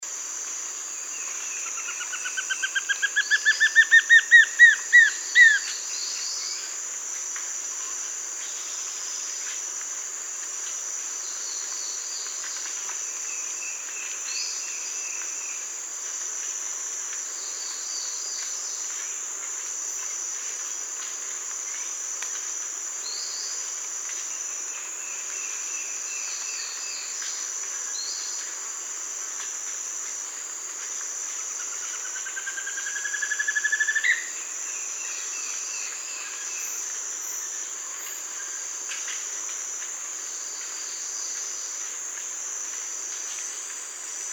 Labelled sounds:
Greyish Mourner (Rhytipterna simplex)
- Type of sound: song
- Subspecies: frederici
- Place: São Gabriel da Cachoeira, Amazonas, Brazil
- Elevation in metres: 70
- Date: 2004-08-08 10:49
- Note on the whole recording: Left bank of Rio Negro - tall campinarana forest - 25 mins after playback